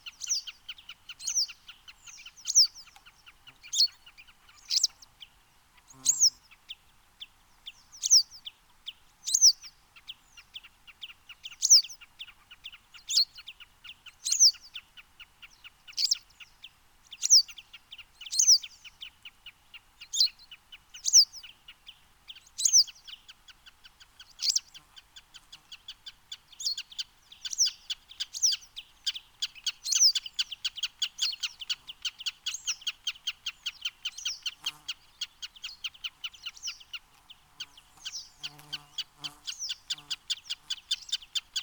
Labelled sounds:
Spotted Redshank (Tringa erythropus)
- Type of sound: Alarmcall and call